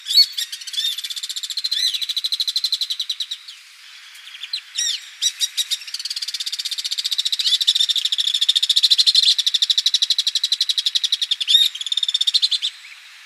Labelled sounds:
Alpine Swift (Tachymarptis melba)
- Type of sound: call
- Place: Basel, Basel-Stadt, Basel-Stadt, Switzerland
- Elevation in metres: 260
- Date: 2017-08-14 09:30
- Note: call from a nest